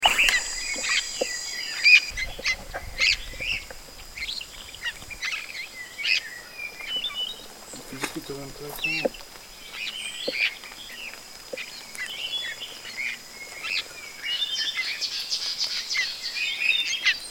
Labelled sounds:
Brown-necked Parrot (Poicephalus fuscicollis)
- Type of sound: song
- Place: Marutswa Forest, Bulwer, KwaZulu-Natal, South Africa
- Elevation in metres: 1500
- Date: 2018-12-26 06:32